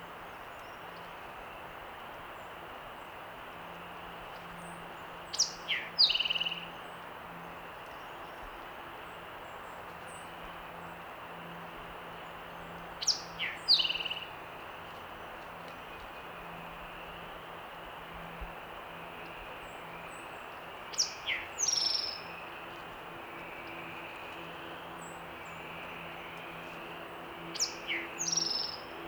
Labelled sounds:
Eastern Towhee (Pipilo erythrophthalmus)
- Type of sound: song
- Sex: male
- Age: adult
- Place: GWNF, Bealer's Ferry Pond, Page County, Virginia, United States
- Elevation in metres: 200
- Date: 2024-03-28 12:00